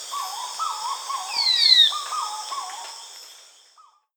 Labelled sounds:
Wire-tailed Manakin (Pipra filicauda)
- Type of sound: song
- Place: Sani Lodge, Sucumbíos, Ecuador
- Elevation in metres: 240
- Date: 2019-06-06 14:00